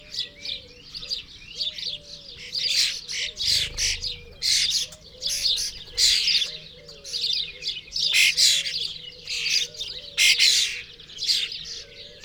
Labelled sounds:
Common Starling (Sturnus vulgaris)
- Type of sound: call, flight call
- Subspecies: vulgaris
- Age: juvenile
- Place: Ryedale District (near Helperthorpe), North Yorkshire, England, United Kingdom
- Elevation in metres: 80
- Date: 2019-06-03 05:00